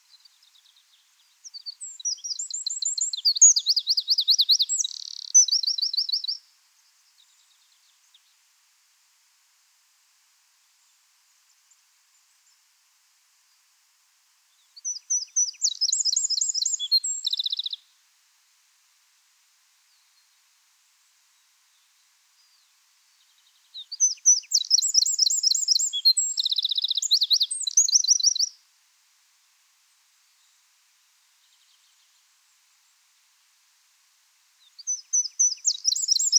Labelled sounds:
Eurasian Wren (Troglodytes troglodytes)
- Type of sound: song